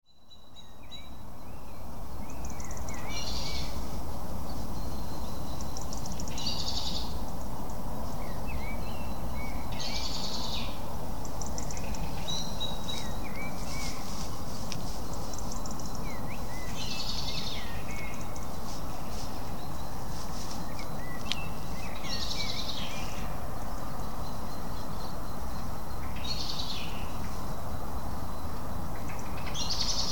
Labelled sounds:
Common Blackbird (Turdus merula)
- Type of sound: alarm call, song
- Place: Heikkilä, Kirkkonummi, Uusimaa, Finland
- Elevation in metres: 40
- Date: 2014-03-27 19:17